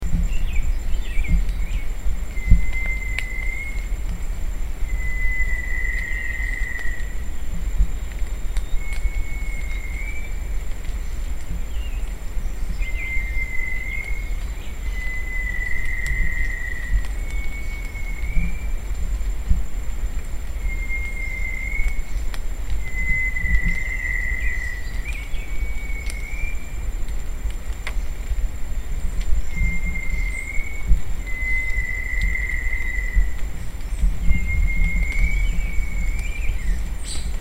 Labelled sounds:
Little Tinamou (Crypturellus soui)
- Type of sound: song
- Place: Belmonte, Bahia, Brazil
- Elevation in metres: 60
- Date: 2011-10-26 06:30
- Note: FNJV 29734 - Acervo Casa da Floresta